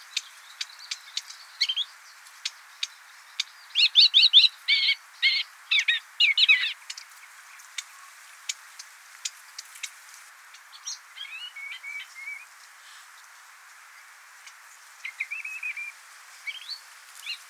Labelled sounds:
Moustached Warbler (Acrocephalus melanopogon)
- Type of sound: song